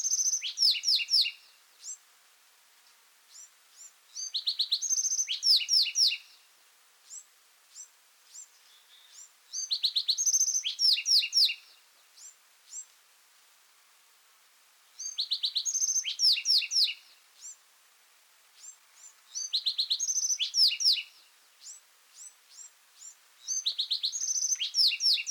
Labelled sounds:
Bewick's Wren (Thryomanes bewickii)
- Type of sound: song